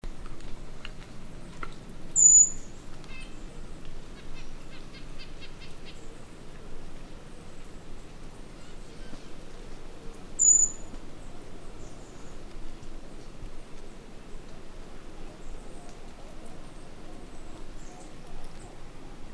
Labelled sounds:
Brown Creeper (Certhia americana)
- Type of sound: call
- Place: Rocky Point Bird Observatory, Metchosin, Vancouver Island, BC, Canada
- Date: 2012-08-24 11:02
- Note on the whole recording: two individuals Recorded on a Marantz PMD661 recorder using a Sennheiser ME66 microphone